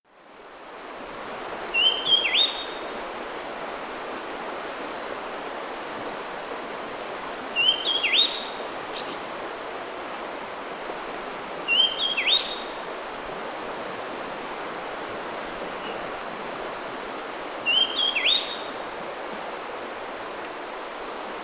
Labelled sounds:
White-chested Babbler (Pellorneum rostratum)
- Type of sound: song
- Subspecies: macropterum
- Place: Sarawak; Sri Aman Division, Batang Ai National Park, Lubang Baya field station, Malaysia
- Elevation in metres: 150
- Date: 2017-10-02 08:15